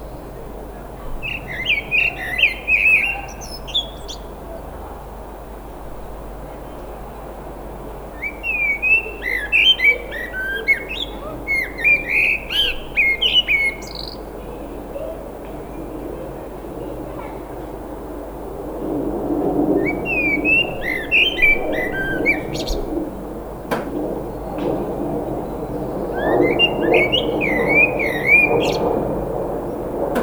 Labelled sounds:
Common Blackbird (Turdus merula)
- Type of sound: song